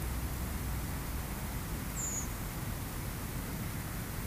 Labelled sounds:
Redwing (Turdus iliacus)
- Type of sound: call, flight call, nocturnal flight call
- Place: Filey, North Yorkshire, England, United Kingdom
- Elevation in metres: 40
- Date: 2022-04-16 02:11